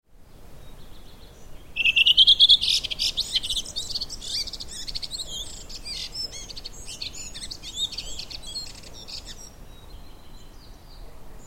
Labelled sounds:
Redwing (Turdus iliacus)
- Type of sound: song
- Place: Hotelli Kuusamon Portti, Kajaanintie 151, 93999 Kuusamo, Finland
- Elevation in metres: 214
- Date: 2011-06-04 00:47
- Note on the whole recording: Same bird as XC80961